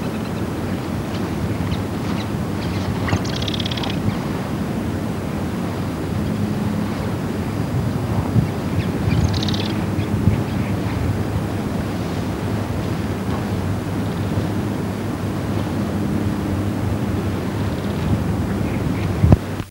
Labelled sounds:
Greyish Miner (Geositta maritima)